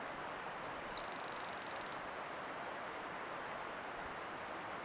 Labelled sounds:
Cinnamon Flycatcher (Pyrrhomyias cinnamomeus)
- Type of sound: song
- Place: San Sebastian de Palmitas, Vereda La Frisola, Colombia
- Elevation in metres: 2600
- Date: 2017-05-26 08:30